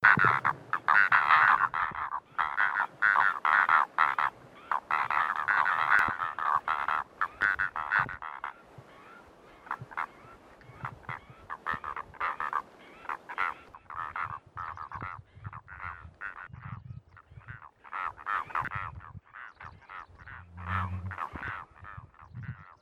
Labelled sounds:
Blue Korhaan (Eupodotis caerulescens)
- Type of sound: flight call
- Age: adult
- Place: Emthanjeni Local Municipality, Bo-Karoo, Northern Cape, South Africa
- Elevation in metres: 1300
- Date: 2020-10-16 09:30
- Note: Three birds seen flying off and calling until they were out of sight, in the early morning in spring